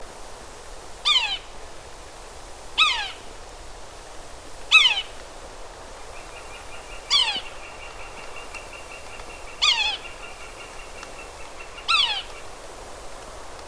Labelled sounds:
Red-naped Sapsucker (Sphyrapicus nuchalis)
- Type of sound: call
- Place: Golden gate SP, CO, United States
- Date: 1998-04-05 07:00
- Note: ID certainty 90%. (Archiv. tape 75 side B track 12 seq. A)